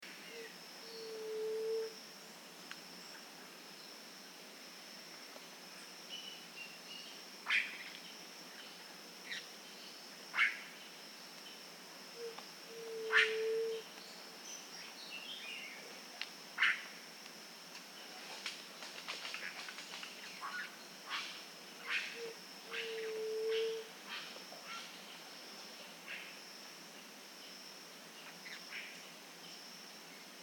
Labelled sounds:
White-tipped Dove (Leptotila verreauxi)
- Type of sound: song
- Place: Reserva Ecológica dos Petroleiros, Tinguá, Nova Iguaçu, RJ, Brazil
- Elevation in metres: 80
- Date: 2016-05-31 08:00